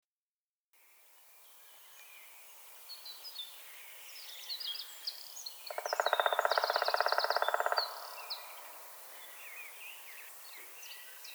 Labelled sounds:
Black Woodpecker (Dryocopus martius)
- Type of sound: drumming
- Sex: male
- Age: adult
- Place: Flachtenbergmoor, near Gut Kerschlach, Weilheim-Schongau, Oberbayern, Bayern, Germany
- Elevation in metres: 700
- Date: 2020-03-29 08:22
- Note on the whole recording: Black Woodpecker same bird as in XC552096 and in XC552114. Maybe one of the drummers in the background is a female Black Woodpecker??